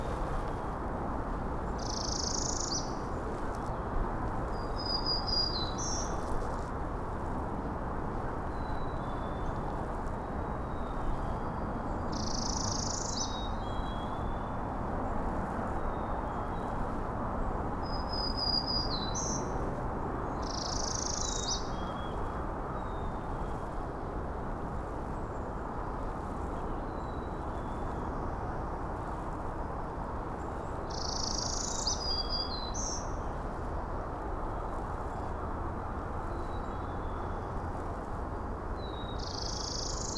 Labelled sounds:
Black-throated Green Warbler (Setophaga virens)
- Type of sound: song
- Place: Halifax, Halifax Regional Municipality, Nova Scotia, Canada
- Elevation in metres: 70
- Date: 2015-05-24 08:30